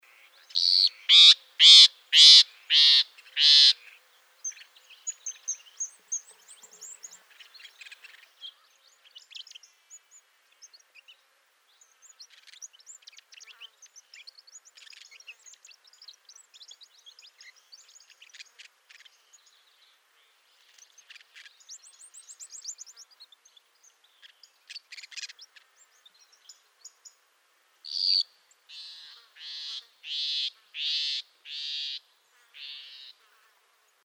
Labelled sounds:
Loggerhead Shrike (Lanius ludovicianus)
- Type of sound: call, flight call
- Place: Round Valley, Chiricahua Mountains, Cochise Co., Arizona, United States
- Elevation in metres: 1300
- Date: 2014-09-04 07:43